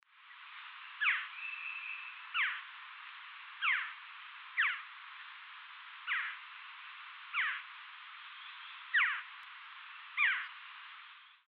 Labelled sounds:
Plain Antvireo (Dysithamnus mentalis)
- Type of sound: call
- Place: Cerro Chucanti, Darien Province, Panama
- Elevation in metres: 600
- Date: 2008-02-26 13:00